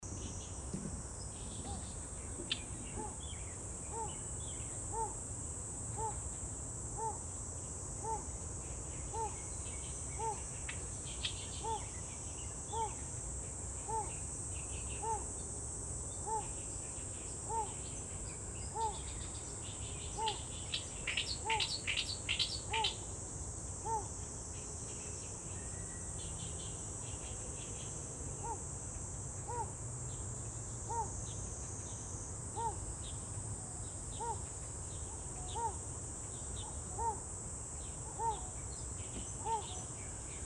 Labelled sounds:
Yellow Bittern (Ixobrychus sinensis)
- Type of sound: song
- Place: Olympic Forest Park, Beijing, China
- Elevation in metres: 40
- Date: 2022-06-21 19:00